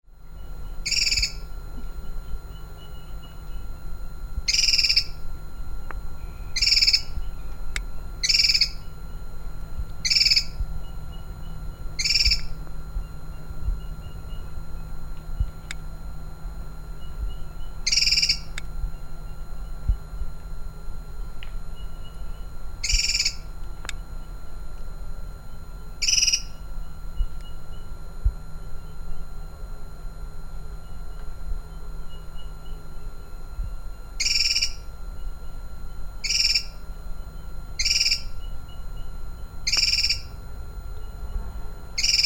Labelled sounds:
Brown-rumped Tapaculo (Scytalopus latebricola)
- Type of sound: Call
- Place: San Lorenzo, Sierra Nevada de Santa Marta, Colombia
- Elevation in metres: 2600
- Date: 2010-01-21 8:40
- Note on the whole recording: Not seen, but gave full song before I started recording. Refused to do it for the mic, of course!